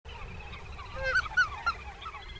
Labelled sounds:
Western Swamphen (Porphyrio porphyrio)
- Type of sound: alarm call
- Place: doñana visitable, sevilla, andalucía, Spain
- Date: 2017-03-20
- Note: Grabado en una zona de marisma abierta con algunos tarays en la orilla